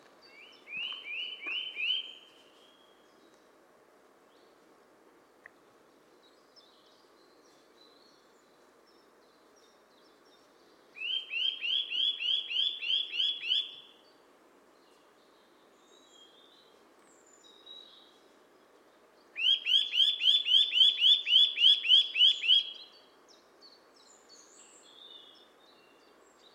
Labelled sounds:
Eurasian Nuthatch (Sitta europaea)
- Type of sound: song
- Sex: male
- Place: Flines-lès-Mortagne, Nord, Hauts-de-France, France
- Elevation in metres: 40
- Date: 2021-04-08 12:52